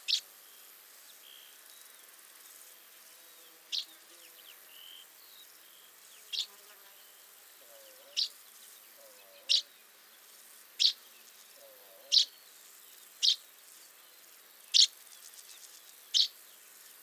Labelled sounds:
Eurasian Tree Sparrow (Passer montanus)
- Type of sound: call